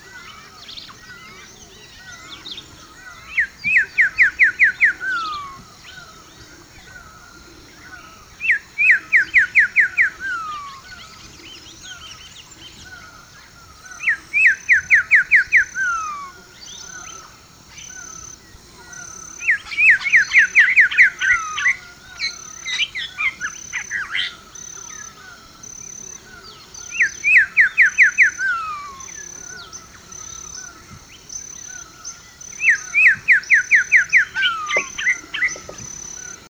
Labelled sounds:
Blue-grey Saltator (Saltator coerulescens)
- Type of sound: song